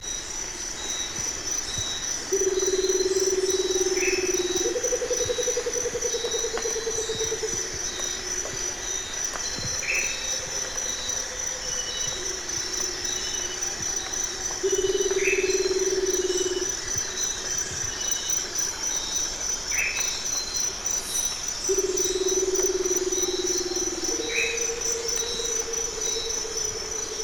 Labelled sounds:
Rufous Motmot (Baryphthengus martii)
- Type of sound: call
- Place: Gareno Lodge, Napo, Ecuador
- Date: 2006-02-18 06:00
- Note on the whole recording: ID certainty 100%. (Archiv. tape 193 side A track 19 seq. B)